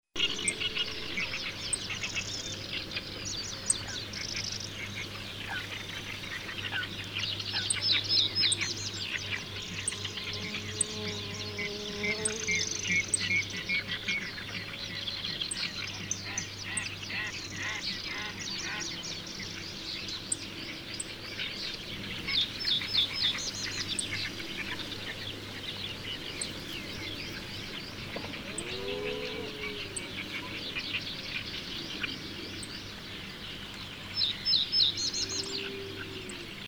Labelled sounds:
Japanese Reed Bunting (Emberiza yessoensis)
- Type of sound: call
- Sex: female
- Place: Ikh Tashgay, Dornod, Mongolia
- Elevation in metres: 700
- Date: 2015-06-15 06:00
- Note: Call of female nearby the nest